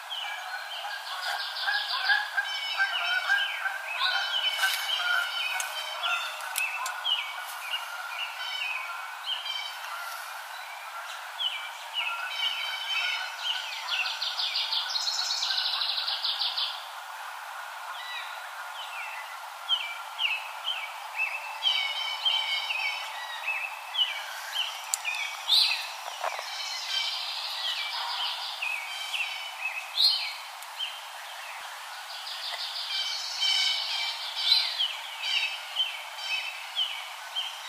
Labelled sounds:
House Wren (Troglodytes aedon)
- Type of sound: song
- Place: 1, Charlotte (near Charlotte), Mecklenburg, North Carolina, United States
- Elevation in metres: 190
- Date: 2013-04-21 07:00
- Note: In the trees of a garden in a residential area (suburbs of Charlotte). This bird is singing : - from 13.3 to 16.7 - from 26.4 to 28.4 - from 31.8 to 34.6 I think it might be House Wren (Troglodytes aedon). Thanks in advance for your opinions. Bernard BOUSQUET Thanks to Nick Komar for confirmation of the species